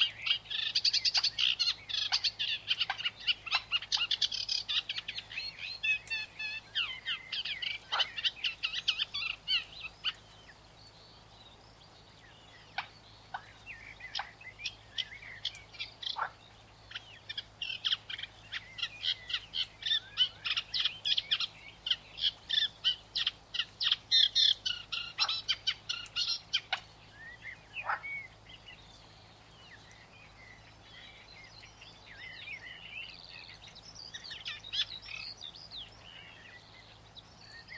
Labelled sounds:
Eurasian Reed Warbler (Acrocephalus scirpaceus)
- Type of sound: song